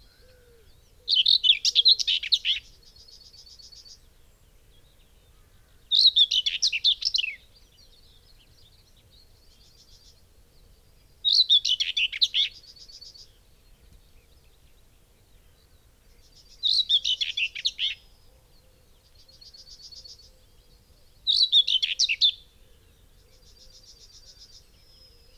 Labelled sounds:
Common Whitethroat (Curruca communis)